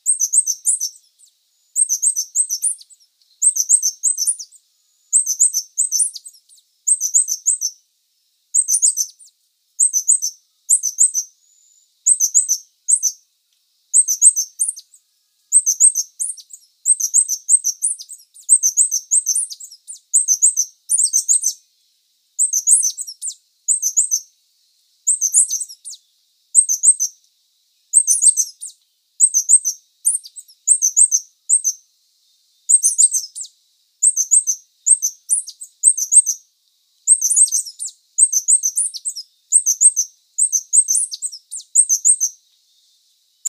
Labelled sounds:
Bicolored Conebill (Conirostrum bicolor)
- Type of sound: call